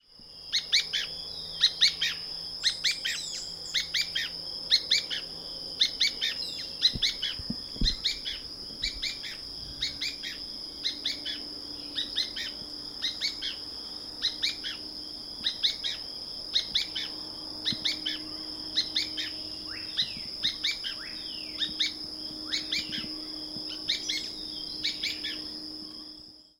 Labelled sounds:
Rufous-breasted Spinetail (Synallaxis erythrothorax)
- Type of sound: song
- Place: Grounds of Los Tarrales, Guatemala
- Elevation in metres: 750
- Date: 2018-07-26 06:30
- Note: Agitated bird singing to playback along the Lagoon trail. Skulking in dense, shrub-choked field but eventually seen closely